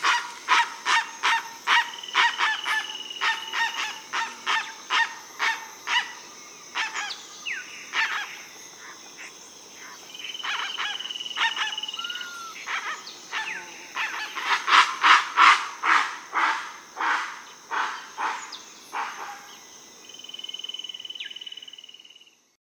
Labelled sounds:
White-crested Guan (Penelope pileata)
- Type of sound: call